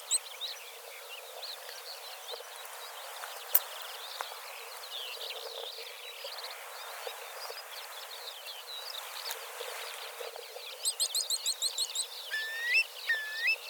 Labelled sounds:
Eurasian Curlew (Numenius arquata)
- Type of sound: call